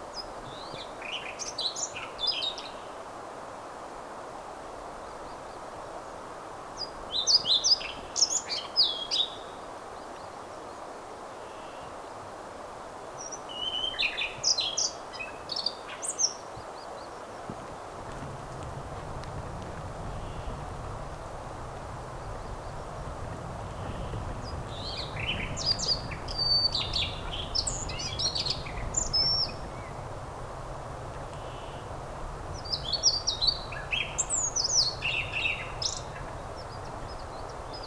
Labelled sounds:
Siberian Rubythroat (Calliope calliope)
- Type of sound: song